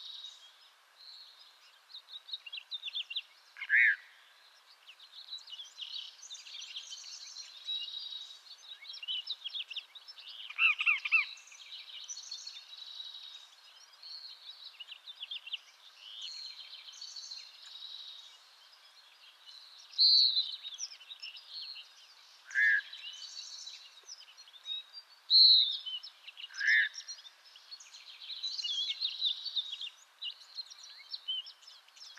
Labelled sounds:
Cassin's Kingbird (Tyrannus vociferans)
- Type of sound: call